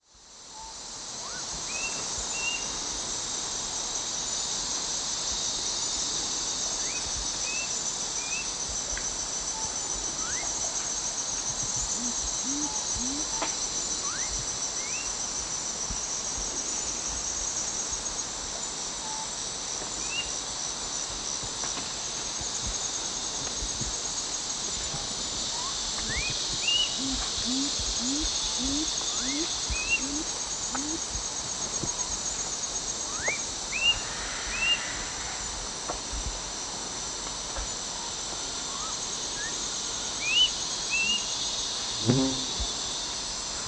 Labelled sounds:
Great Curassow (Crax rubra)
- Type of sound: call
- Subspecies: rubra
- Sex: female, male
- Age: adult
- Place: Esquinas Rainforest Lodge, La Gamba, Puntarenas, Costa Rica
- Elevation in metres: 90
- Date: 2023-07-03 17:02
- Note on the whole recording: Soft calls from a pair of curassows. The high-pitched peeping is from the male; the lower-pitched grunting is from the female. Filtering applied to mitigate insects and handling noise